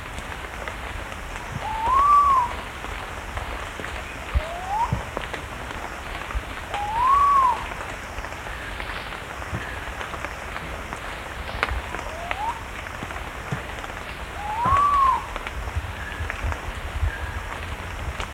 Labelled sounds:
Crested Cuckoo-Dove (Reinwardtoena crassirostris)
- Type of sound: song